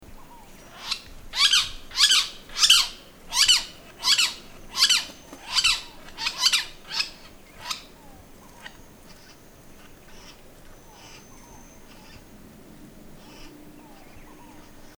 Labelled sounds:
Ochre-backed Woodpecker (Celeus ochraceus)
- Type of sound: call
- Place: Brasileira, Piauí, Brazil
- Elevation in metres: 130
- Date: 2016-04-20 00:00